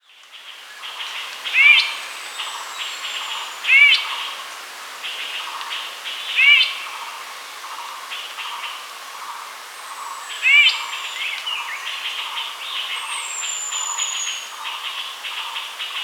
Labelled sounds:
Grey-eyed Bulbul (Iole propinqua)
- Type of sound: call
- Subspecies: propinqua
- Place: Huay Laeng Royal Project, Wiang Kaen District, Chiang Rai, Thailand
- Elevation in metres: 950
- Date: 2023-05-21 10:05